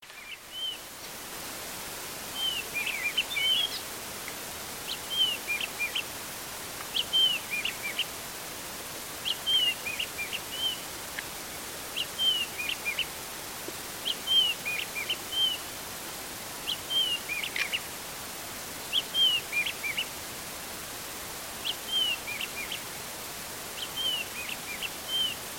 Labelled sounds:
White-browed Scrub Robin (Cercotrichas leucophrys)
- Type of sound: song
- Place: Graaff-Reinet, Western District, Eastern Cape, South Africa
- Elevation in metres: 800
- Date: 2018-08-02 16:00